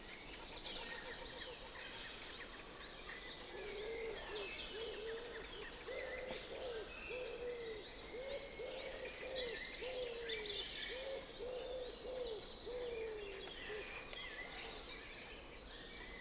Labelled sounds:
Common Wood Pigeon (Columba palumbus)
- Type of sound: song
- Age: adult
- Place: Eastwood, River Avon, Bristol, England, United Kingdom
- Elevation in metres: 30
- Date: 2021-03-20 06:48
- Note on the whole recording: Wood Pigeons singing in trees below heron's nests. Note the different timbre from the different individuals. This recording immediately follows XC669639. Recorded with home made SASS and Olympus LS-12. EQ adjusted below 150 Hz to remove a little background rumble